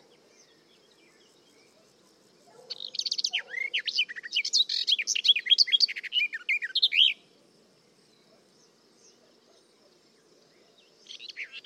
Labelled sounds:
Garden Warbler (Sylvia borin)
- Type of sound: song